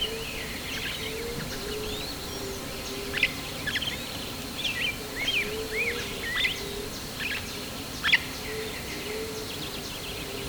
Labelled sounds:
Greenish Elaenia (Myiopagis viridicata)
- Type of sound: calls